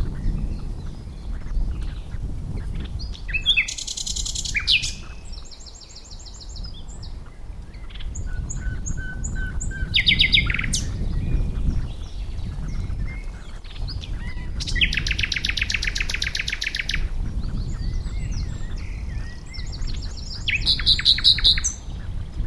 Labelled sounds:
Common Nightingale (Luscinia megarhynchos)
- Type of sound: song